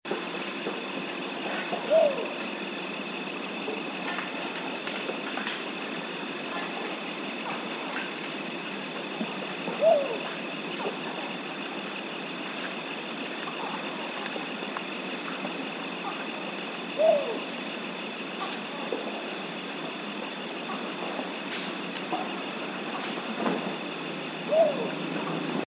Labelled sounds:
Black Bittern (Ixobrychus flavicollis)
- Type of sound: call
- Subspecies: australis
- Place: Pantar Island, mangrove near Maliang (2), Indonesia
- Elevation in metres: 0
- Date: 2013-10-18 19:26
- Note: This bird was in the mangroves, calling about an hour after dark. Although not seen, identification was made by comparison with another recordings of Black Bittern (from Australia) and discussion with others who have heard this at the same locality. The sonograms are almost identical. Originally thought to possibly be a scops owl. [Subspecies here most likely australis]